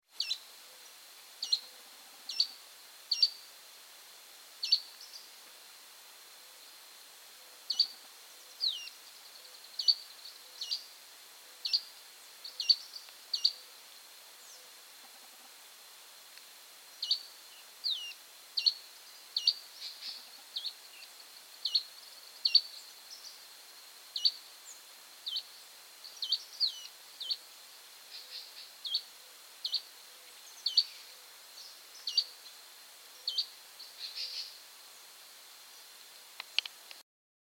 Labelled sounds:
Sooty-fronted Spinetail (Synallaxis frontalis)
- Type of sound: call
- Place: Belo Oriente, Minas Gerais, Brazil
- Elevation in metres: 260
- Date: 2014-03-19 09:00